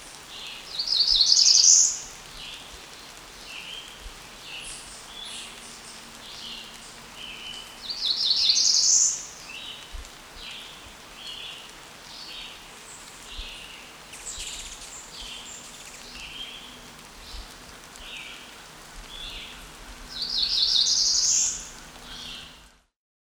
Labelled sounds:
Cerulean Warbler (Setophaga cerulea)
- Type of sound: song